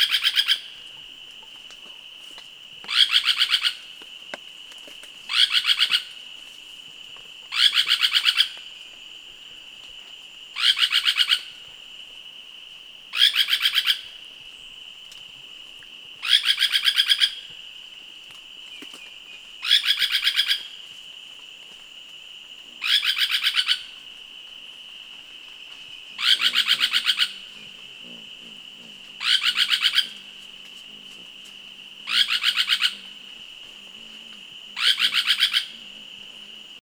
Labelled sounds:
Para Foliage-gleaner (Automolus paraensis)
- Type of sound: canto